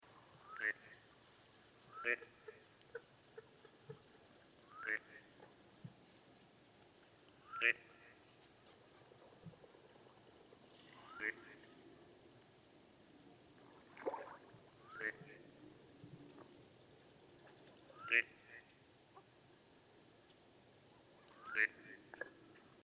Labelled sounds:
Gadwall (Mareca strepera)
- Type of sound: call
- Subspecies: strepera
- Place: San Bernardino National Wildlife Refuge, Cochise County, Arizona, United States
- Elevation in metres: 1100
- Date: 2020-12-09 13:28